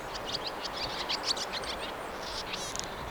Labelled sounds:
Barn Swallow (Hirundo rustica)
- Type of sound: song
- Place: Gedser, Danmarksgade, Denmark
- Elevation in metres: 5
- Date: 2016-08-14 08:22
- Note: Singing while foraging. Short sequence. Possible on a slow migration towards south